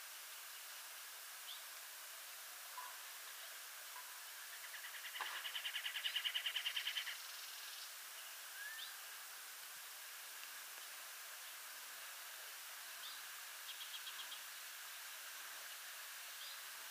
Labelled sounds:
Cactus Wren (Campylorhynchus brunneicapillus)
- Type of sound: song